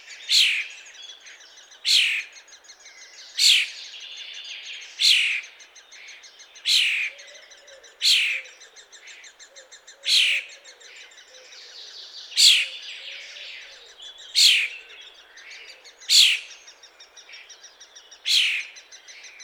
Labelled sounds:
Common Starling (Sturnus vulgaris)